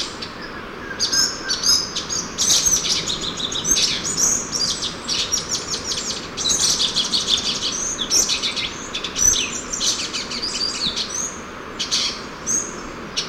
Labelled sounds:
Ochre-breasted Tanager (Chlorothraupis stolzmanni)
- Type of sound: dawn song